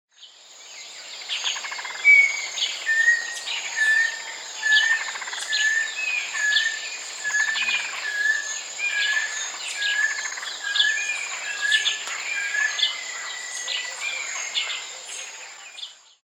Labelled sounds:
Yellow-billed Cacique (Amblycercus holosericeus)
- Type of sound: duet
- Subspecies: flavirostris
- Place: Esmeraldas: Playa de Oro, village and vicinity, Río Santiago, Ecuador
- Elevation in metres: 60